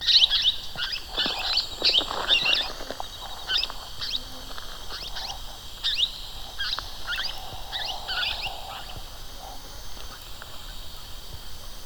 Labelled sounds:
Orange-cheeked Parrot (Pyrilia barrabandi)
- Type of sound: flight call
- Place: Cucuy road north of Sao Gabriel da Cachoeira, Amazonas, Brazil
- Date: 2006-07-20 17:00
- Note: ID certainty 100%. (Archiv. tape 392 side B track 31 seq. A)